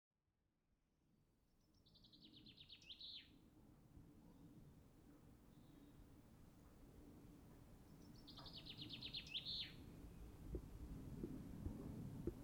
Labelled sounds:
Common Chaffinch (Fringilla coelebs)
- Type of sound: song
- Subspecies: coelebs
- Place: Maresme (near Cabrils), Barcelona, Catalunya, Spain
- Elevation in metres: 360
- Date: 2022-04-27 16:00